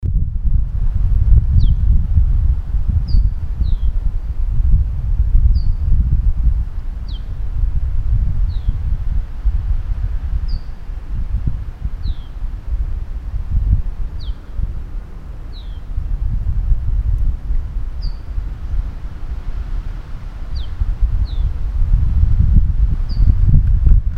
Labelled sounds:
Elegant Euphonia (Chlorophonia elegantissima)
- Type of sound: call
- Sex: male
- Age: juvenile
- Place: San Marcos Wind Farm (below substation), Choluteca, Honduras
- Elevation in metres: 1200
- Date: 2014-11-19 12:00
- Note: A photo of this subadult male was posted to the corresponding eBird checklist